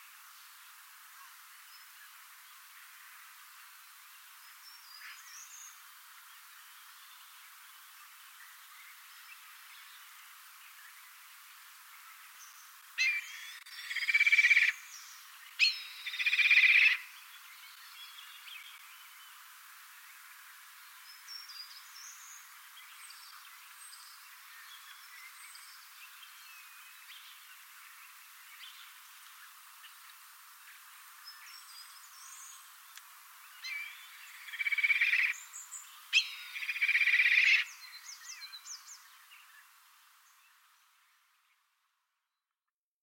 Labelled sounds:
Black Kite (Milvus migrans)
- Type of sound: call